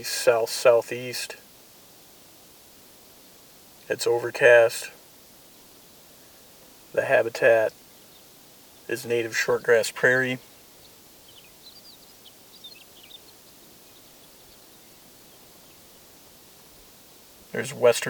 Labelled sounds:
Western Meadowlark (Sturnella neglecta)